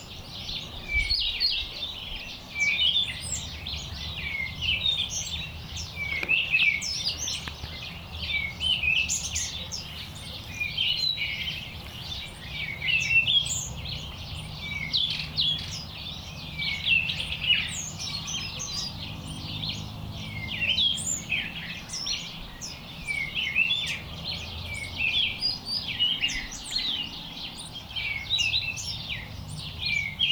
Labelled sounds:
Cape Robin-Chat (Cossypha caffra)